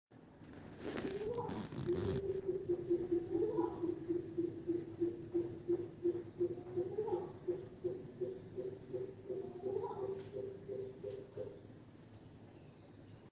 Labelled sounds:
Mottled Wood Owl (Strix ocellata)
- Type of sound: m ASL song
- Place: IISc Bangalore, India
- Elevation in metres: 920
- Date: 2023-08-10 19:00